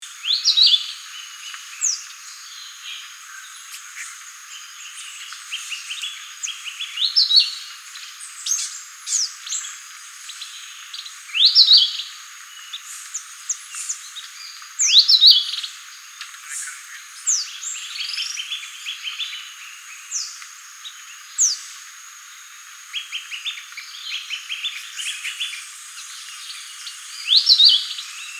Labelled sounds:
Lesser Greenlet (Pachysylvia decurtata)
- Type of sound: song
- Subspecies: minor
- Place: Rio Silanche, Pedro Vicente Maldonado, Pichincha, Ecuador
- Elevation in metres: 400
- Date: 2008-01-14 10:45